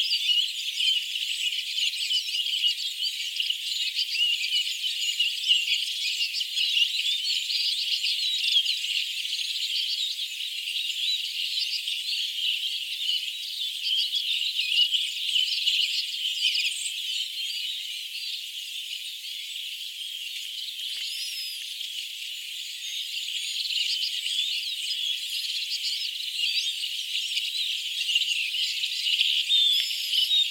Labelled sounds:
Redwing (Turdus iliacus)